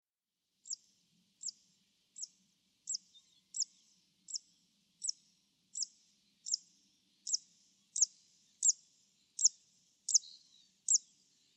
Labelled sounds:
Zitting Cisticola (Cisticola juncidis)
- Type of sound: song
- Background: (Achtergrond: Grasmus)
- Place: Zeebrugge Achterhaven West-Vlaanderen, Belgium
- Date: 2007-05-20 11:30